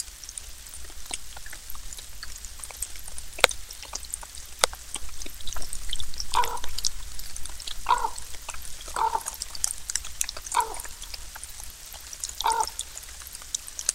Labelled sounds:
Northern Raven (Corvus corax)
- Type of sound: call